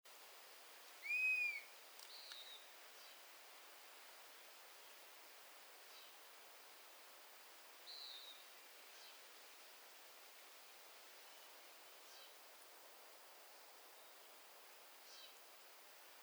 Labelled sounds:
Dusky-capped Flycatcher (Myiarchus tuberculifer)
- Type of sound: call
- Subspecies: olivascens
- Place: Cave Creek Canyon, Middle Fork, Chiricahua Mountains, Cochise County, Arizona, United States
- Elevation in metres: 1700
- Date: 2012-06-21 09:36
- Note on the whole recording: Individual No 2 recorded today, peeur call 7x